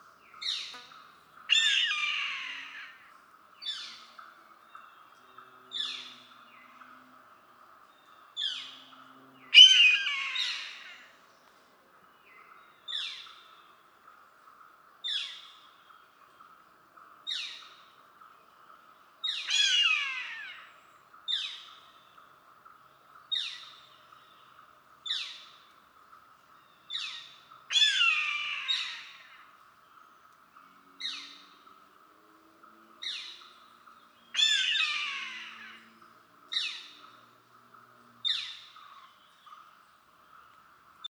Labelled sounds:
Red-tailed Hawk (Buteo jamaicensis)
- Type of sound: call